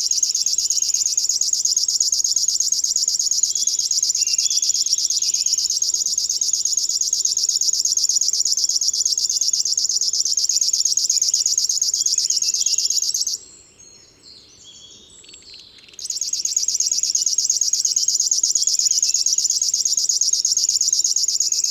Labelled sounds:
River Warbler (Locustella fluviatilis)
- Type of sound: song